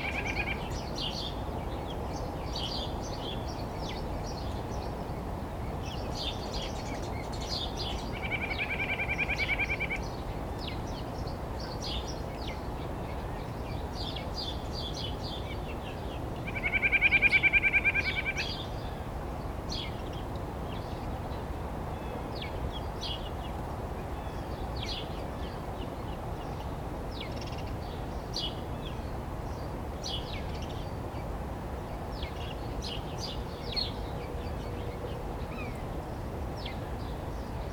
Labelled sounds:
White-breasted Nuthatch (Sitta carolinensis)